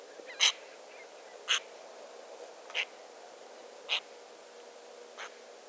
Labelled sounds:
Yellow-crowned Night Heron (Nyctanassa violacea)
- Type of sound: alarm call, call, flight call
- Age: adult
- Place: Topolobampo, Ahome, Sinaloa, Mexico
- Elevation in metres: 40
- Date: 2020-03-03 08:30